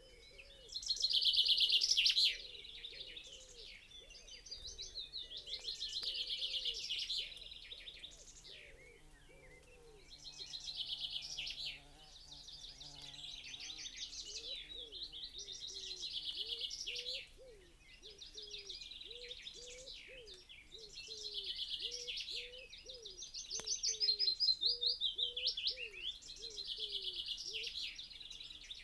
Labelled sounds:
Common Chaffinch (Fringilla coelebs)
- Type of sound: song